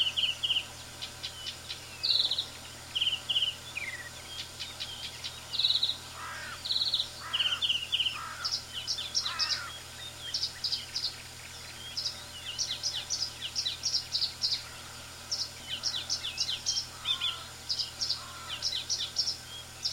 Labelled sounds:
Blyth's Reed Warbler (Acrocephalus dumetorum)
- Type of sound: song